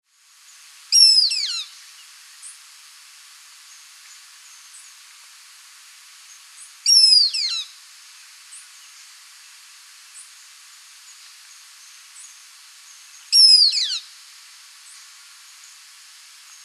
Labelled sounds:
White-rumped Hawk (Parabuteo leucorrhous)
- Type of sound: song
- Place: Lipeo-Los Toldos, Santa Victoria, Salta, Argentina
- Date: 2005-08-06